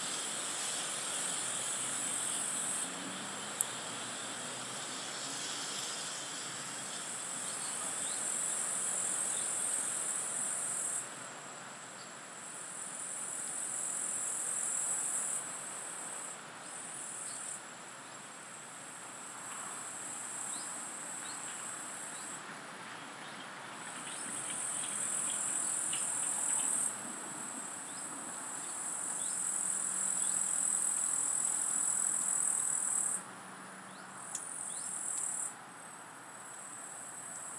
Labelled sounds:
Common Chiffchaff (Phylloscopus collybita)
- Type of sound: call